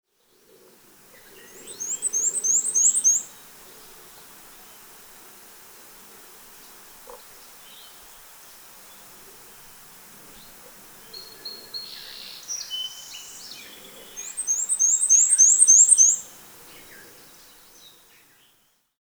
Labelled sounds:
Black-and-white Warbler (Mniotilta varia)
- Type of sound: canto
- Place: Pisgah NF - Max Patch Mountain, United States
- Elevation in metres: 1400
- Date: 2019-04-23 11:35